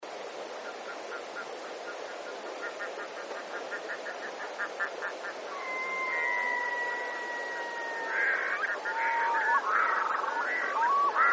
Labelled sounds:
Red-throated Loon (Gavia stellata)
- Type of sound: call
- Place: Kugururok River, Alaska, United States
- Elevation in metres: 80
- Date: 2013-08-05 23:42
- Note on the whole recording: Sounds to be a pair calling in antiphony